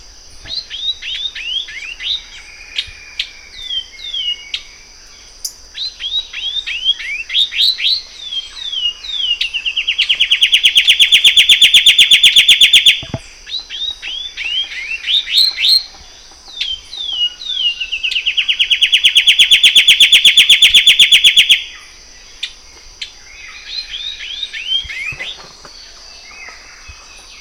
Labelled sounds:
Riverbank Warbler (Myiothlypis rivularis)
- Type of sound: song
- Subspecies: mesoleuca
- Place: Caracaraí, Roraima, Brazil
- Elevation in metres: 100
- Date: 2016-01-20 10:30